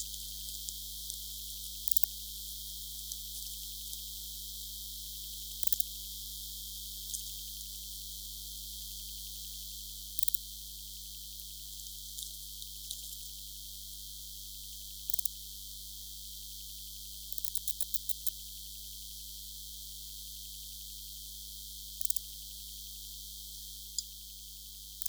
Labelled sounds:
Dodecanese Bright Bush-cricket (Poecilimon deplanatus)
- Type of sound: calling song